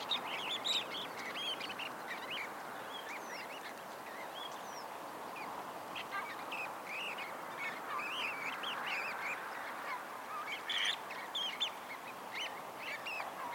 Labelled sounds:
Dunlin (Calidris alpina)
- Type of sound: call